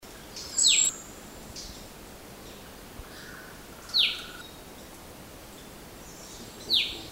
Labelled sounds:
Bornean Whistler (Pachycephala hypoxantha)
- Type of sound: call
- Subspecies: hypoxantha
- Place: Mount Kinabalu, Bukit Ular trail, Sabah, Borneo, Malaysia
- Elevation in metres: 1750
- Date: 2009-08-14